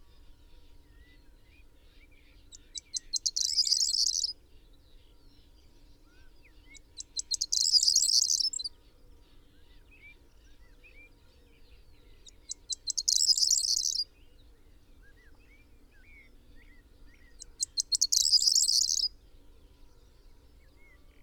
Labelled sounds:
Corn Bunting (Emberiza calandra)
- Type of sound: song